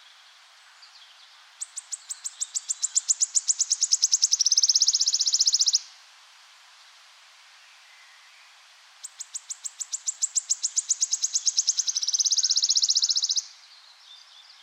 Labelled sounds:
Wood Warbler (Phylloscopus sibilatrix)
- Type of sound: song